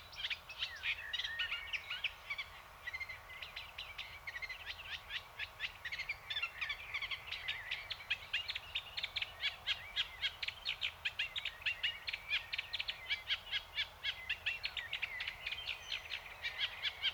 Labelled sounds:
Eurasian Reed Warbler (Acrocephalus scirpaceus)
- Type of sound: song